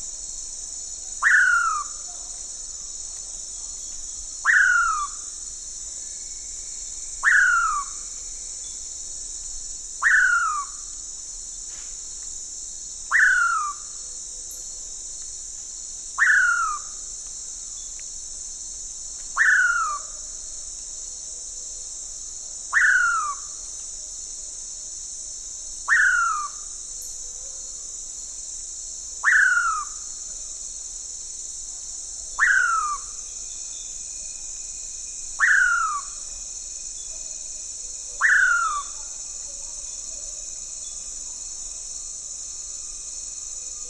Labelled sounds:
Ocellated Poorwill (Nyctiphrynus ocellatus)
- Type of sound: song